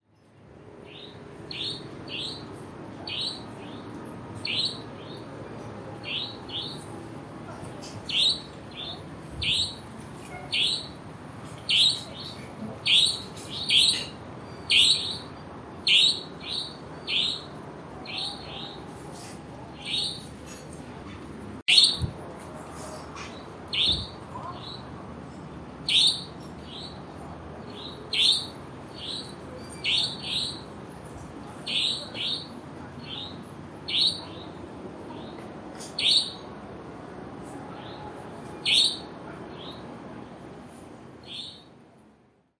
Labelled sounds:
Savanna Nightjar (Caprimulgus affinis)
- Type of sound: nocturnal flight call
- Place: Peninsular Malaysia (near Kajang), Selangor, Malaysia
- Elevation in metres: 50
- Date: 2021-08-28 19:30
- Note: Recorded with pre-installed recording app on Redmi 9T. Added Noise Reduction and Amplify effects on PC